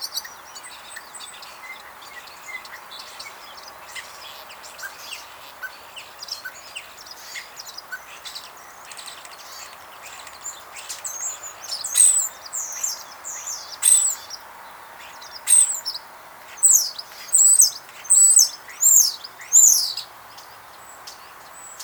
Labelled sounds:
Common Starling (Sturnus vulgaris)